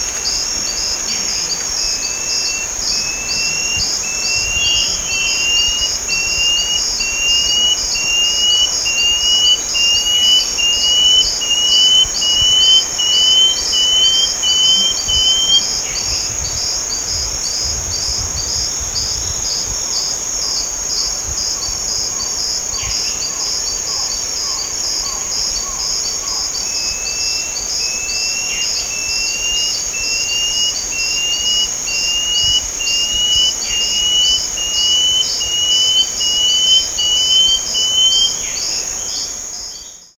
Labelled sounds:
Banded Antbird (Dichrozona cincta)
- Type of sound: song